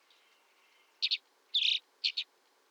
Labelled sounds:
Alpine Accentor (Prunella collaris)
- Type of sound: flight call
- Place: Le Reposoir, Haute-Savoie, Auvergne-Rhône-Alpes, France
- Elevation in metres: 1900
- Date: 2020-06-11 07:00